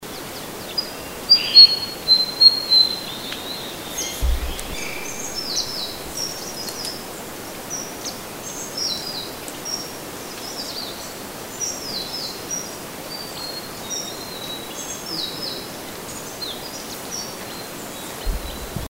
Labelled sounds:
White-throated Fantail (Rhipidura albicollis)
- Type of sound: song
- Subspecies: canescens
- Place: Sattal, Uttarakhand, India
- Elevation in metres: 1300
- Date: 2011-03-01